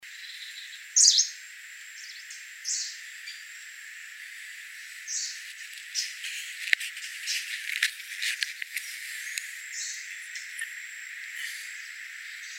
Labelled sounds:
Green Warbler (Phylloscopus nitidus)
- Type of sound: call
- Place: Salim Bird Sanctuary, North Goa, Goa, India
- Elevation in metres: 0
- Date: 2017-12-12 07:30